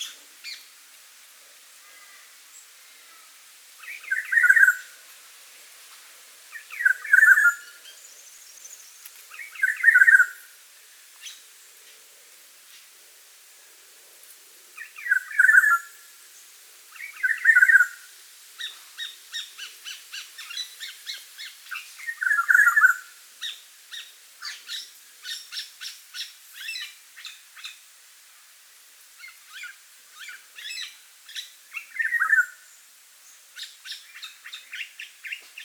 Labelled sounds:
Olive-backed Oriole (Oriolus sagittatus)